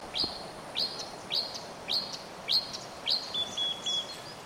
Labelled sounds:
Red-faced Cisticola (Cisticola erythrops)
- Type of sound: song
- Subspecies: erythrops
- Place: Palmci estate, Boubo, Sud-Bandama, Ivory Coast
- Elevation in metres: 100
- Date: 2016-09-16 10:30
- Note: In tall grasses along a stream